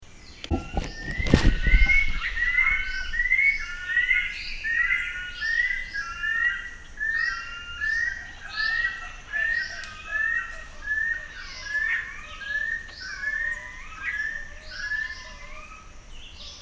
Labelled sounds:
Uniform Crake (Amaurolimnas concolor)
- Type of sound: song
- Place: Reserva Ecológica dos Petroleiros, Tinguá, Nova Iguaçu, RJ, Brazil
- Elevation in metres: 110
- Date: 2011-11-11 17:30
- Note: Attracted to playback